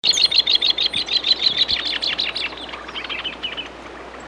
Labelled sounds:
Sooty Thrush (Turdus nigrescens)
- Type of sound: call
- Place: Cerro de la Muerte summit, San José, Costa Rica
- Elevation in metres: 3000
- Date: 2019-07-23 13:00